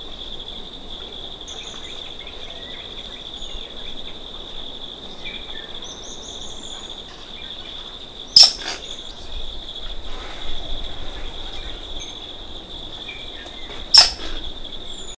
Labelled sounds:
Blue Coua (Coua caerulea)
- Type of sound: call